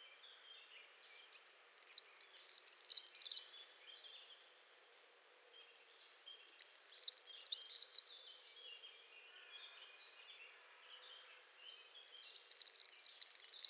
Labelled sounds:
Common Grasshopper Warbler (Locustella naevia)